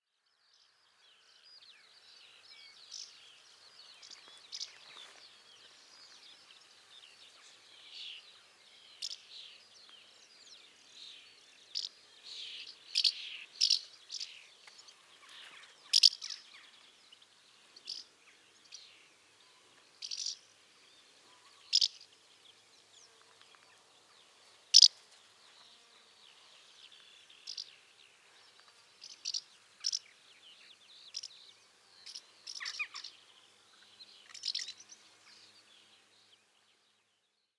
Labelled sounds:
Common House Martin (Delichon urbicum)
- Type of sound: call, flight call
- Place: De Cocksdorp, Texel, Noord-Holland, Netherlands
- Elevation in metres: 0
- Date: 2021-05-30 10:31